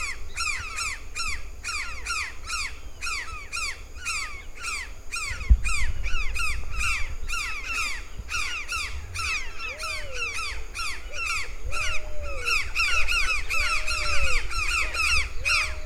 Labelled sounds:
Azure Jay (Cyanocorax caeruleus)
- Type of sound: song